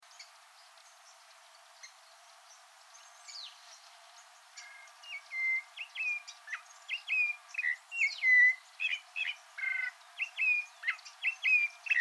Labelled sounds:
Rufous-bellied Thrush (Turdus rufiventris)
- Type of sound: song
- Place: Parna Caparaó, Alto Caparaó, Minas Gerais, Brazil
- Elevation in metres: 2200
- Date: 2016-10-28 11:00